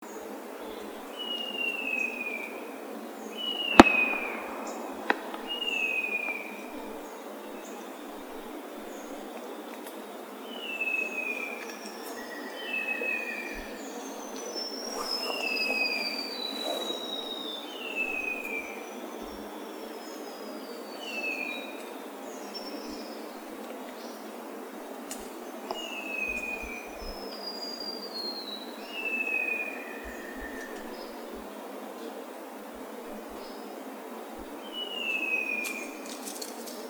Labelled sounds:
Tufted Antshrike (Mackenziaena severa)
- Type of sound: alarm call
- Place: Monte Alegre, Telêmaco Borba, Paraná, Brazil
- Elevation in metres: 850
- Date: 2013-07-16 07:00
- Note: FCF0902 - Fonoteca Casa da Floresta